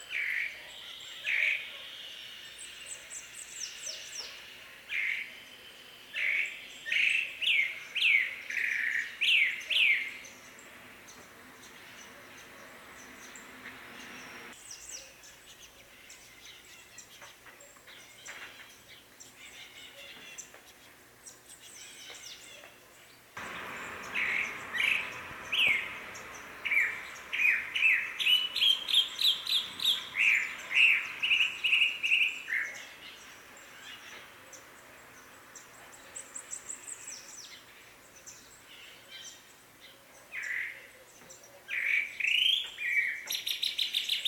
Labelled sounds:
Chalk-browed Mockingbird (Mimus saturninus)
- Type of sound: call